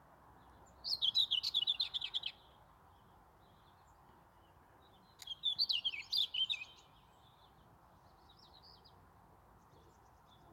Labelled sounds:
Common Whitethroat (Curruca communis)
- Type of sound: song